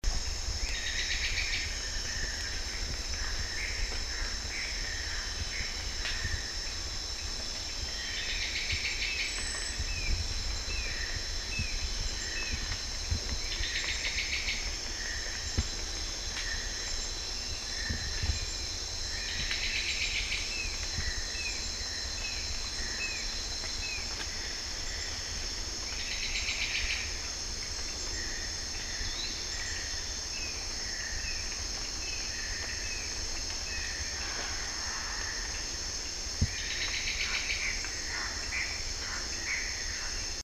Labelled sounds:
Cinnamon-crested Spadebill (Platyrinchus saturatus)
- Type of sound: song
- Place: Itaituba, Para, Brazil
- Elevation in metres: 150
- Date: 2013-08-21 10:00